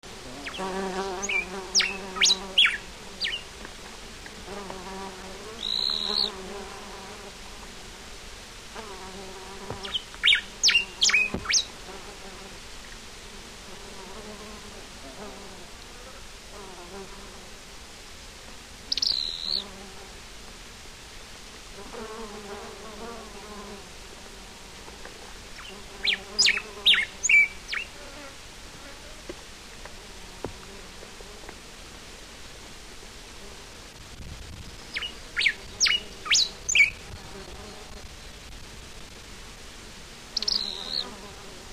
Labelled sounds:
Diuca Finch (Diuca diuca)
- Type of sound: song
- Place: Potosí: Parinolqui Pampa, Bolivia
- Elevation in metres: 3100
- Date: 1995-04-08